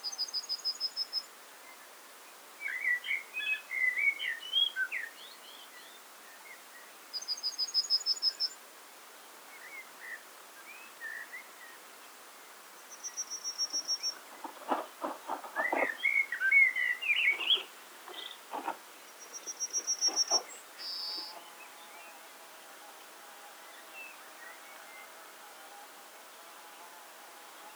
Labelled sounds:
Common Blackbird (Turdus merula)
- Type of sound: song